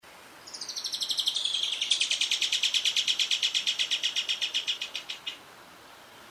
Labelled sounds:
Amazon Kingfisher (Chloroceryle amazona)
- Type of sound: song
- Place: Patrocínio, Minas Gerais State, Brazil
- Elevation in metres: 950
- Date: 2015-06-22 07:30